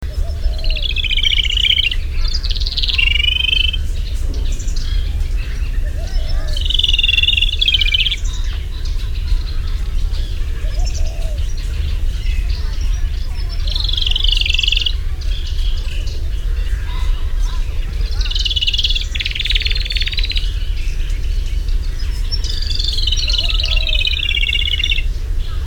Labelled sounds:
Rufous-tailed Robin (Larvivora sibilans)
- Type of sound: song
- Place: Happy Island, Hebei, China
- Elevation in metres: 10